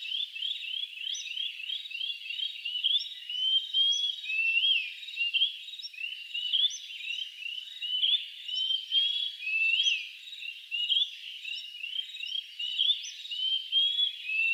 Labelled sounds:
Greater Pewee (Contopus pertinax)
- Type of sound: dawn song